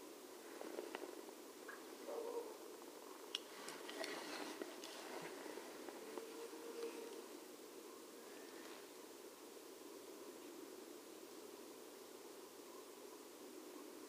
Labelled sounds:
Tawny Owl (Strix aluco)
- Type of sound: call